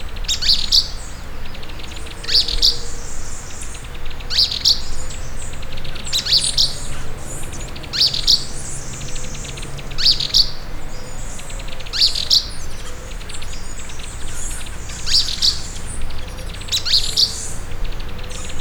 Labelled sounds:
Mouse-colored Tyrannulet (Phaeomyias murina)
- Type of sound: alarm call